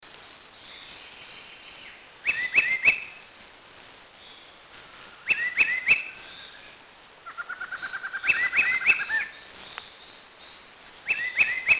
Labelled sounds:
White-breasted Wood Wren (Henicorhina leucosticta)
- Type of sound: song
- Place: Pipeline Road, Colon, Panama
- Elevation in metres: 30
- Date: 2012-05-05
- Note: short song